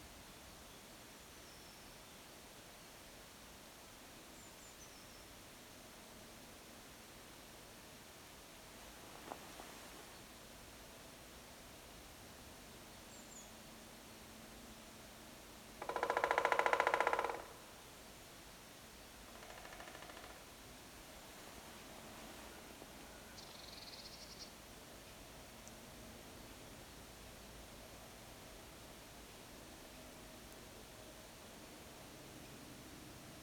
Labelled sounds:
Eurasian Three-toed Woodpecker (Picoides tridactylus)
- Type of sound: drumming